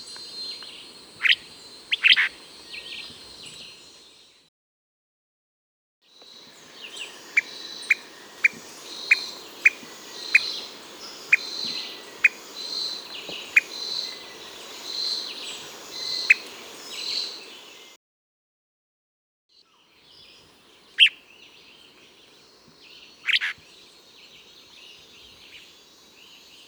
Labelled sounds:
Olivaceous Elaenia (Elaenia mesoleuca)
- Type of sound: call, song
- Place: Rio do Júlio, Joinville, Santa Catarina, Brazil
- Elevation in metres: 800
- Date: 2022-12-28 08:30